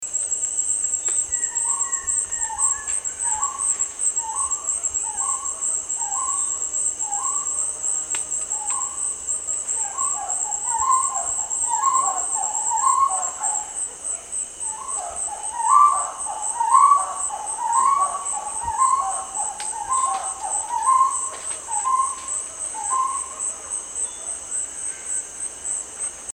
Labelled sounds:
Marbled Wood Quail (Odontophorus gujanensis)
- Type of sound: song
- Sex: female
- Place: Canutama, Amazonas, Brazil
- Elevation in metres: 90
- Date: 2018-07-08 07:30